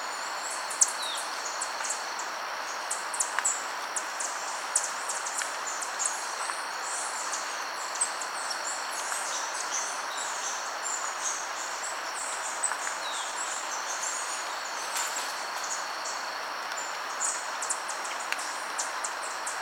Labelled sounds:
Spotted Tanager (Ixothraupis punctata)
- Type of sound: call